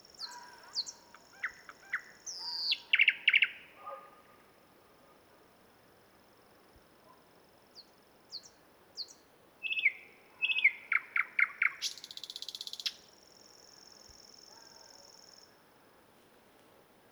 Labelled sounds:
Thrush Nightingale (Luscinia luscinia)
- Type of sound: song